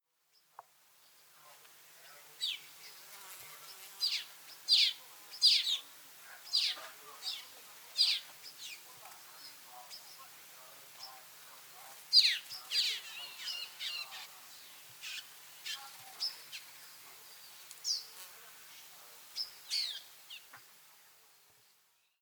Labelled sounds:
White-winged Snowfinch (Montifringilla nivalis)
- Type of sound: call
- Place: Campo Imperatore, AQ, Italy
- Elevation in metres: 2100
- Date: 2017-06-14 12:00
- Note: Two pairs vocalizing around their nests